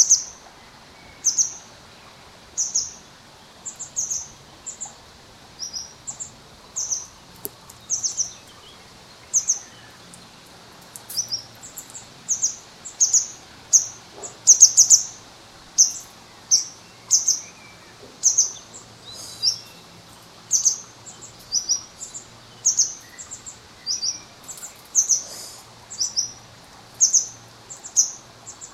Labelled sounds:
Grey Wagtail (Motacilla cinerea)